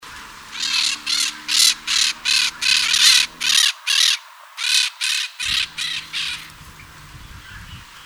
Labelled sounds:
Peach-fronted Parakeet (Eupsittula aurea)
- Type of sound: call
- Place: Sacramento, Minas Gerais, Brazil
- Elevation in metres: 1300
- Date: 2012-09-15 13:30